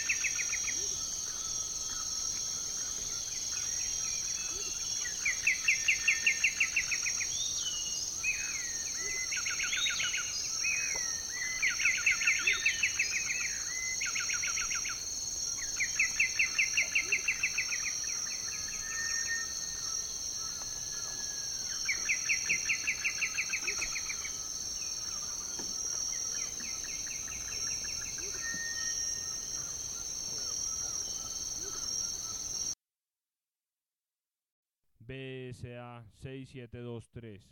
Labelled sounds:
Dusky Antbird (Cercomacroides tyrannina)